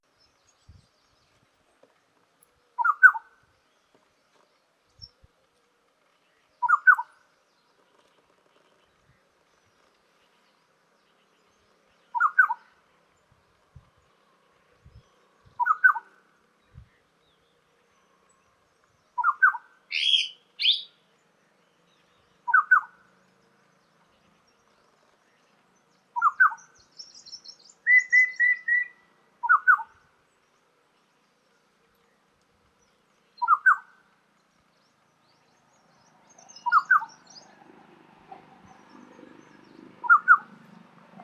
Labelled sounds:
Rusty-cheeked Scimitar Babbler (Erythrogenys erythrogenys)
- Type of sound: song
- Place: Thanoga, Sirmaur, Himachal Pradesh, India
- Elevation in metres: 1900
- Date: 2022-04-04 07:30